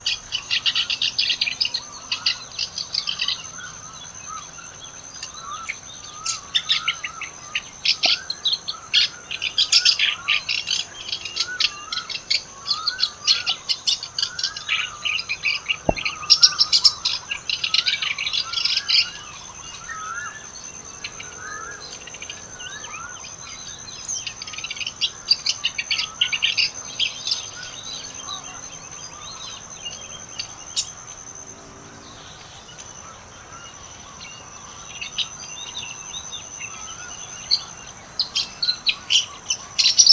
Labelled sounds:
Black-browed Reed Warbler (Acrocephalus bistrigiceps)
- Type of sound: song
- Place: Lat Krabang, Thailand
- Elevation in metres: 0
- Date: 2021-02-06 08:00